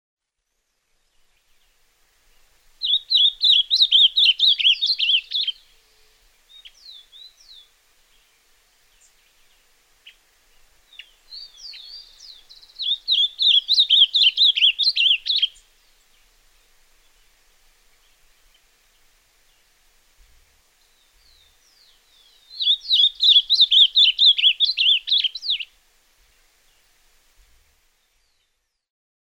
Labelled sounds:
Ultramarine Grosbeak (Cyanoloxia brissonii)
- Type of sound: Song
- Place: Argentina Estancia El Potrero, Gualeguaychu, Entre Rios, Argentina